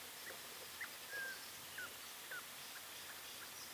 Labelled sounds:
Thrush Nightingale (Luscinia luscinia)
- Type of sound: song
- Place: Tähtvere Parish, Tartu maakond, Estonia
- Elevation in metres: 30
- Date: 2020-07-05 05:00